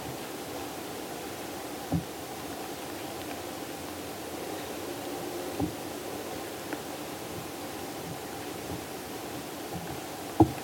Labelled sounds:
Black Woodpecker (Dryocopus martius)
- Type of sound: drumming